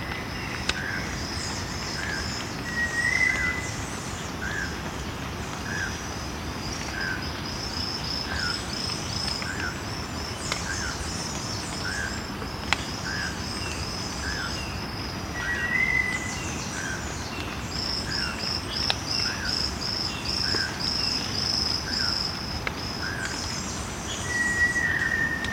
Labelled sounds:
Little Tinamou (Crypturellus soui)
- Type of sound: duet